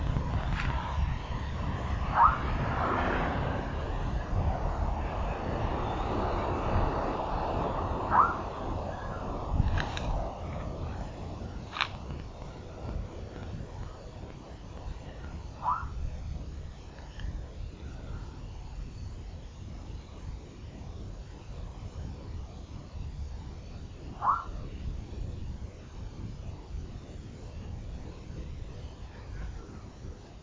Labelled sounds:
Indian Scops Owl (Otus bakkamoena)
- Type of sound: call
- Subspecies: bakkamoena
- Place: Indian Institute of Science Bangalore (near Bengaluru), Bangalore Urban, Karnataka, India
- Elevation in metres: 950
- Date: 2015-03-10 22:30